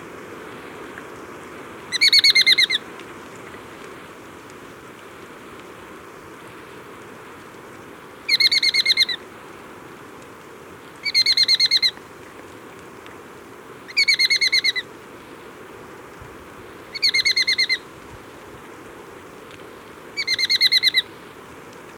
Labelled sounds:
Paramo Tapaculo (Scytalopus opacus)
- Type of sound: call